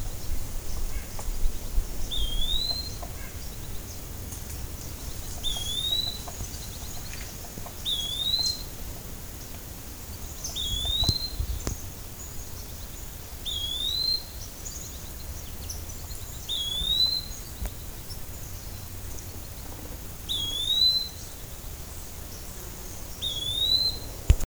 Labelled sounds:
Eastern Wood Pewee (Contopus virens)
- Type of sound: call